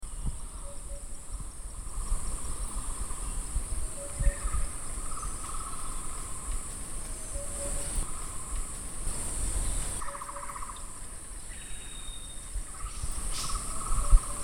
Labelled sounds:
Sunda Cuckoo (Cuculus lepidus)
- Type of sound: song
- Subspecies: lepidus
- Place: Bedugul, Tabanan, Bali, Indonesia
- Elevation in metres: 1400
- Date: 2016-09-20 09:30